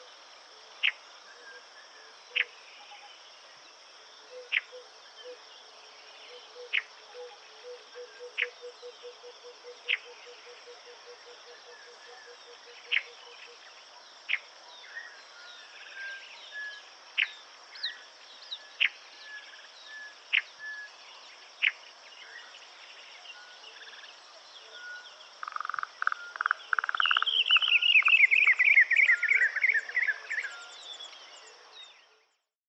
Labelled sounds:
Brown-crowned Tchagra (Tchagra australis)
- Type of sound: song